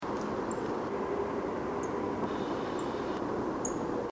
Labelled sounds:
Song Thrush (Turdus philomelos)
- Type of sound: flight call
- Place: Thurrock (near Chafford Hundred), Essex, England, United Kingdom
- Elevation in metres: 30
- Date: 2016-10-06 23:00
- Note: a collection of various recordings of birds flying over that night